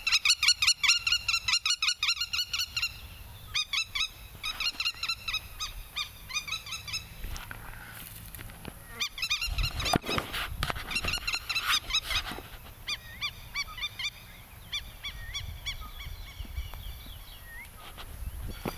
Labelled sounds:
African Wattled Lapwing (Vanellus senegallus)